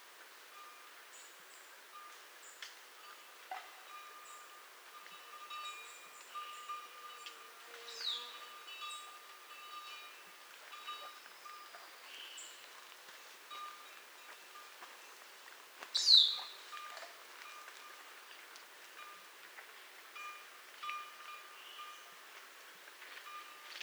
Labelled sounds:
Hooded Grosbeak (Hesperiphona abeillei)
- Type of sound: call